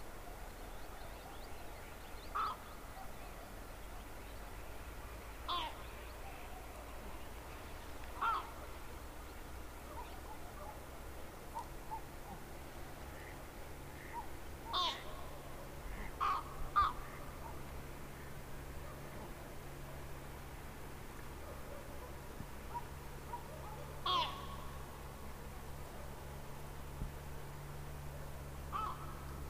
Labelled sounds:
Eurasian Bittern (Botaurus stellaris)
- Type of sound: nocturnal flight call